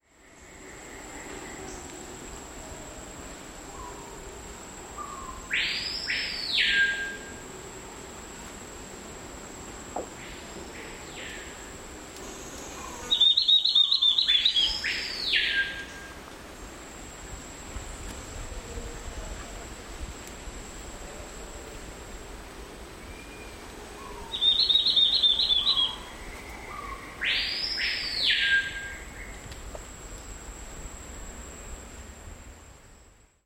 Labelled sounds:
Screaming Piha (Lipaugus vociferans)
- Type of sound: song
- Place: Rio Grande forest reserve, Bolívar, Venezuela
- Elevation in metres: 160
- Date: 2010-05-10 00:00